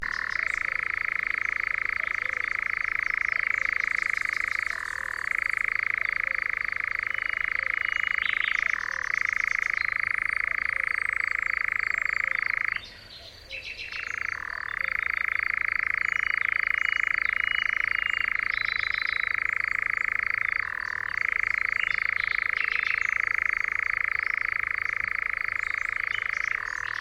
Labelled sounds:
European Nightjar (Caprimulgus europaeus)
- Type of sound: song
- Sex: male
- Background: Common Cuckoo (Cuculus canorus)
- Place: Bugyi, Pest County, Hungary
- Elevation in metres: 85
- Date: 2016-05-29 20:48
- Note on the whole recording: The nightjar was singing on the top of a pole at a road in a small woods, and then chased off by another nightjar (a strange sound can be heard at the end of the sound file, probably a fight call). Equipment: Telinga parabola with Sennheiser ME62 microphone&K6, and Marantz PMD-620 MKII recorder